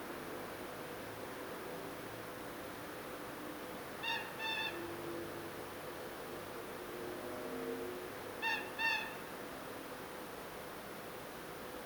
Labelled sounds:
Eurasian Coot (Fulica atra)
- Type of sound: flight call, nocturnal flight call
- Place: Wijk bij Duurstede, Utrecht, Netherlands
- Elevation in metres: 4
- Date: 2019-03-21 00:17